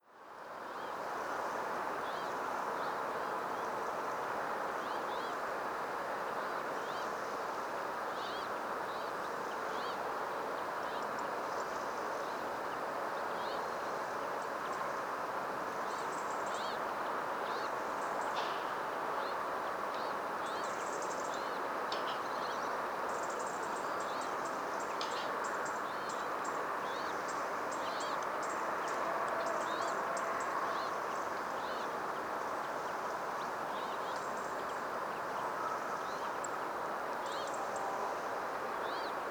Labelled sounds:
Brambling (Fringilla montifringilla)
- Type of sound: nocturnal flight call
- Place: Tarnos, Landes, Nouvelle-Aquitaine, France
- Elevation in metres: 40
- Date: 2021-11-19 07:00